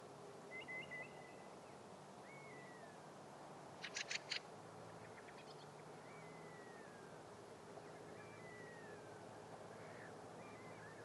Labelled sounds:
Fieldfare (Turdus pilaris)
- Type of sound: flight call
- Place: Barleycove, County Cork, Ireland
- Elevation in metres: 0
- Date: 2022-12-15 07:30